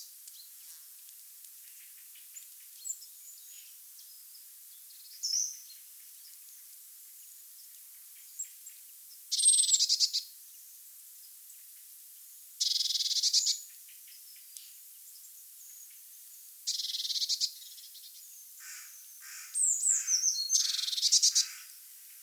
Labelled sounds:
Eurasian Blue Tit (Cyanistes caeruleus)